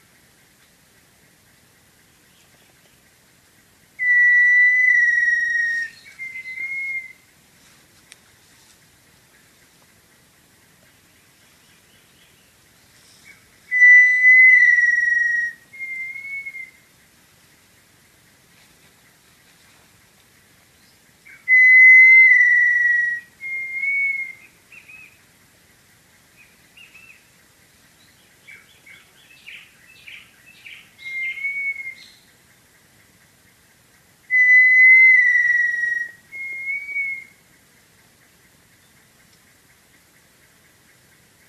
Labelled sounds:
Little Tinamou (Crypturellus soui)
- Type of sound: song
- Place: Sinnamary, piste de l'Anse, French Guiana
- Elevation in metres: 10
- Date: 2015-09-20 08:30
- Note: see comments on XC282306